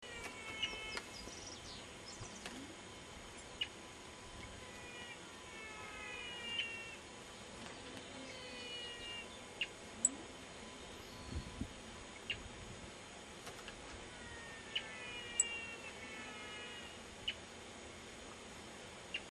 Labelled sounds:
Small-billed Elaenia (Elaenia parvirostris)
- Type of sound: call
- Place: near Minas, Lavalleja, Uruguay
- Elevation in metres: 00
- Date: 2006-10-08 10:15